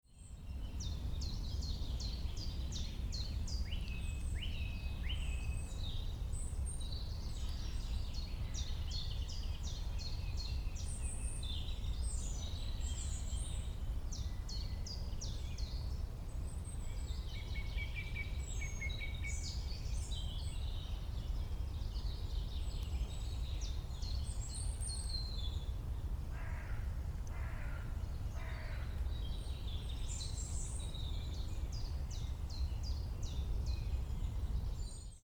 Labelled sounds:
Common Chiffchaff (Phylloscopus collybita)
- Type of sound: song
- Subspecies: collybita
- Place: Vesancy, Ain, France
- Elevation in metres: 680
- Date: 2008-03-15